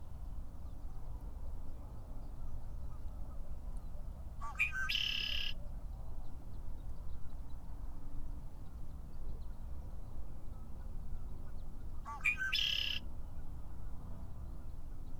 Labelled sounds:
Red-winged Blackbird (Agelaius phoeniceus)
- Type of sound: song
- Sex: male
- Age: adult
- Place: Leamington, Essex County, Ontario, Canada
- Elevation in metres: 180
- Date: 2023-05-05 09:31